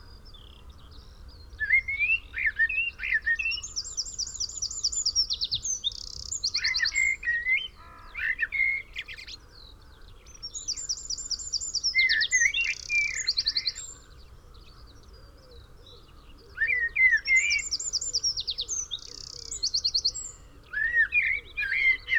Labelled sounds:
Common Blackbird (Turdus merula)
- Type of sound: song